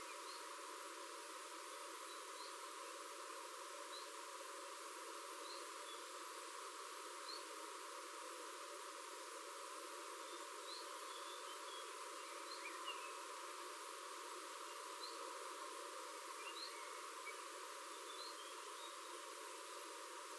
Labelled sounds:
Common Chiffchaff (Phylloscopus collybita)
- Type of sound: call
- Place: Bobingen / Schwettinger -in Bayern, Germany
- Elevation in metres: 516
- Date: 2018-07-11